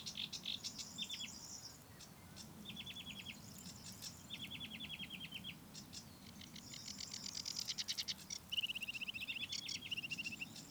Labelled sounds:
Sedge Warbler (Acrocephalus schoenobaenus)